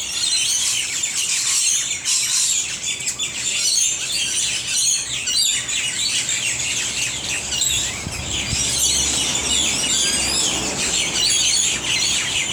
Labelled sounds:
Common Myna (Acridotheres tristis)